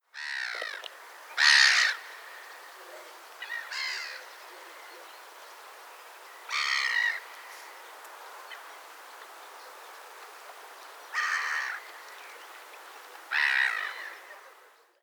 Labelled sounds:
Black-headed Gull (Chroicocephalus ridibundus)
- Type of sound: call, flight call
- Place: Tychy, Tychy, śląskie, Poland
- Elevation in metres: 260
- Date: 2020-03-08 17:05
- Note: City park with ponds, high pass filter 1000 Hz 6 dB, ZOOM H1n